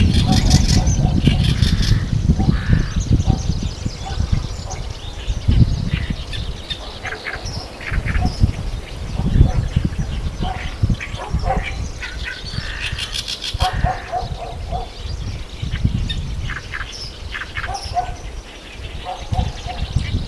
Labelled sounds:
Oriental Reed Warbler (Acrocephalus orientalis)
- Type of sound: song